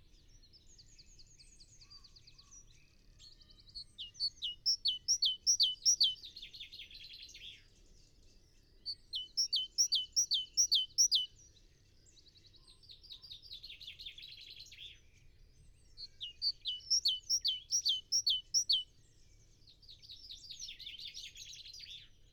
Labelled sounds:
Great Tit (Parus major)
- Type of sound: song